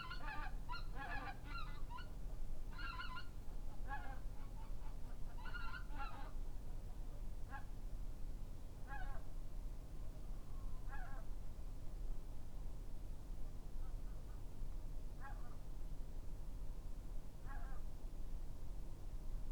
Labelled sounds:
Greater White-fronted Goose (Anser albifrons)